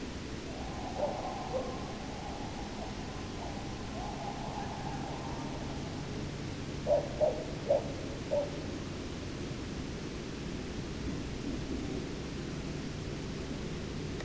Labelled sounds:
Tawny Owl (Strix aluco)
- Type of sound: song